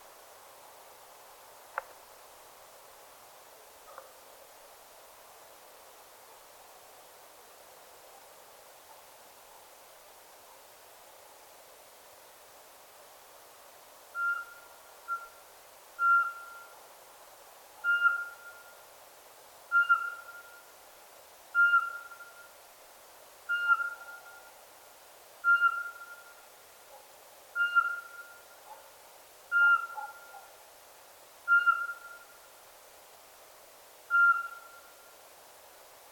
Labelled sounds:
Eurasian Pygmy Owl (Glaucidium passerinum)
- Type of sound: song